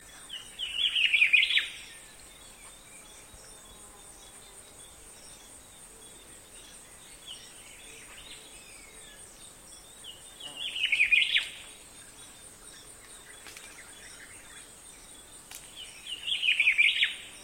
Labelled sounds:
Whistling Cisticola (Cisticola lateralis)
- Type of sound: song
- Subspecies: lateralis
- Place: Station scientifique de Lamto, Ivory Coast
- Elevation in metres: 80
- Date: 2016-11-20 08:30